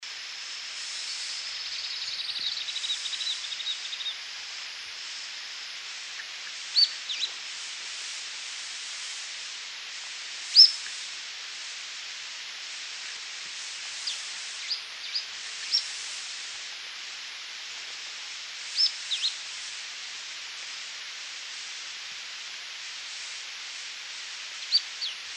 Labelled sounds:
Grey Elaenia (Myiopagis caniceps)
- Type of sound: song,call
- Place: Cimento Rio Branco, Rio Branco do Sul, Paraná, Brazil
- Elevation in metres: 1020
- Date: 1995-02-19 12:20
- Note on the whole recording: DCB 064-15B, natural and after play-back